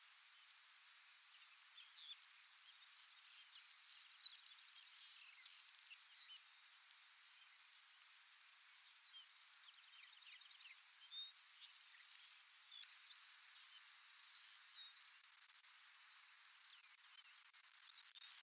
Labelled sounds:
Bell's Sparrow (Artemisiospiza belli)
- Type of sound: call